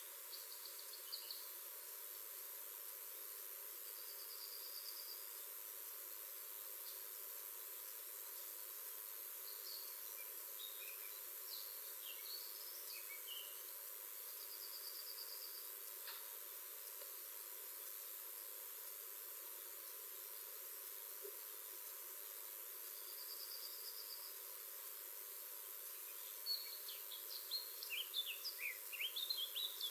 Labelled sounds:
Eurasian Blackcap (Sylvia atricapilla)
- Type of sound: song